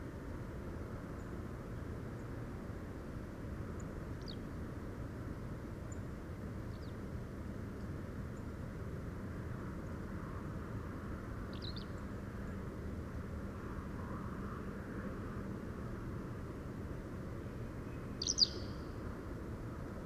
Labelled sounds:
Eurasian Skylark (Alauda arvensis)
- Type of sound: nocturnal flight call
- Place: Saint-Junien, Haute-Vienne, Nouvelle-Aquitaine, France
- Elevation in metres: 220
- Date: 2021-10-09 01:42